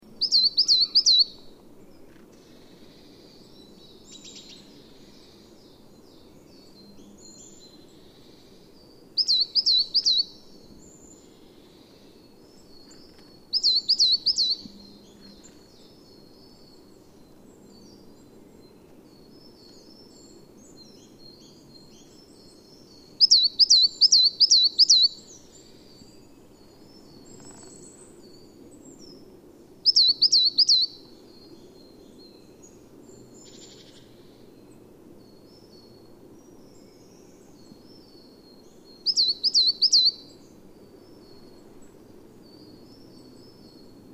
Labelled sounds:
Coal Tit (Periparus ater)
- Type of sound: song
- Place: Font de ferro (near Piera), Barcelona, Catalonia, Spain
- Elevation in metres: 550
- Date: 2016-03-11 11:16